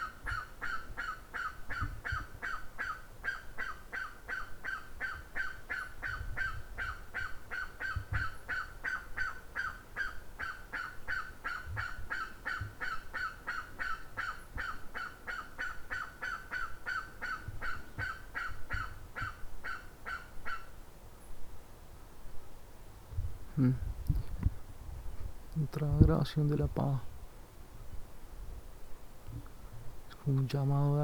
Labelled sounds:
Andean Guan (Penelope montagnii)
- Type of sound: call